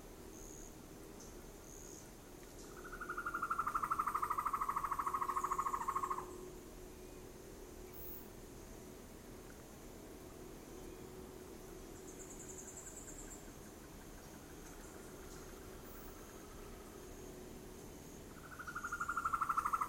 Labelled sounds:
Masked Antpitta (Hylopezus auricularis)
- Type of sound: song